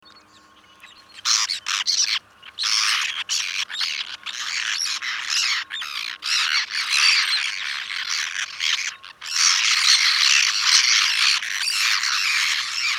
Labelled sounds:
Black Tern (Chlidonias niger)
- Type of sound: call
- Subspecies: surinamensis
- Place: Tule Lake National Wildlife Refuge, Siskiyou Co., California, United States
- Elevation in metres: 1200
- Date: 2013-07-18 07:30
- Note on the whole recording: natural vocalizations; calls from a large (~50 birds) flock perched on a small patch of exposed mud at the edge of a very full lake. These calls were given as birds squabbled among themselves, and most often when a bird would fly in and land among a cluster of birds already on the ground. In flight the birds made very little noise. Nearly all of the birds were adults in varying stages of molt, with most having a lot of black, a couple in full winter plumage, and a couple in full breeding plumage